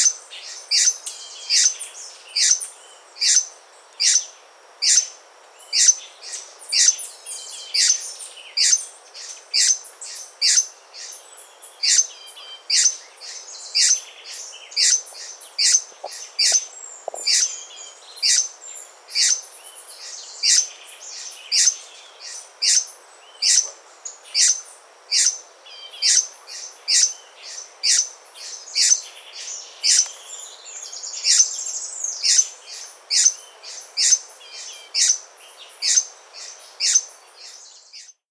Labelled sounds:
White-whiskered Hermit (Phaethornis yaruqui)
- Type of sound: song